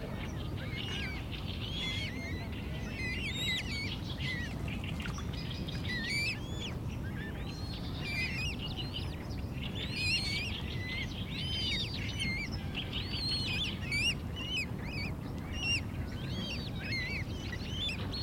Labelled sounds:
Eurasian Coot (Fulica atra)